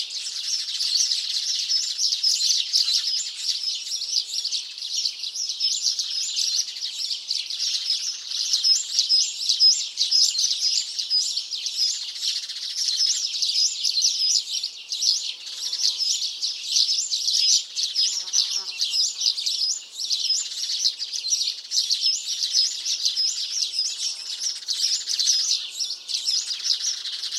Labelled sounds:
Spanish Sparrow (Passer hispaniolensis)